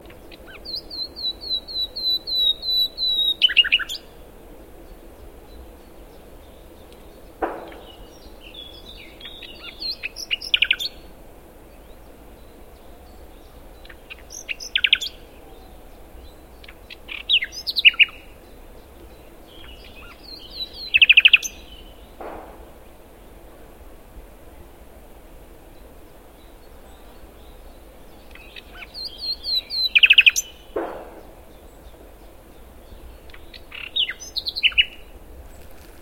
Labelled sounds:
Common Nightingale (Luscinia megarhynchos)
- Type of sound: song
- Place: Oostduinen, Meijendel, Den Haag, Netherlands
- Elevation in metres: 0
- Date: 2011-04-25 14:15